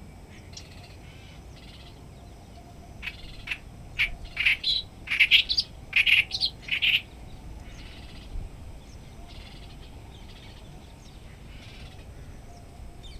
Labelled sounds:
Clamorous Reed Warbler (Acrocephalus stentoreus)
- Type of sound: call